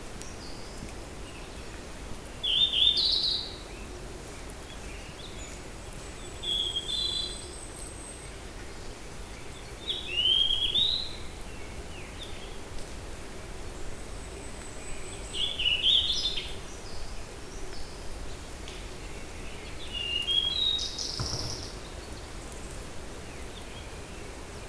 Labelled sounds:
Blue-and-white Flycatcher (Cyanoptila cyanomelana)
- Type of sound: song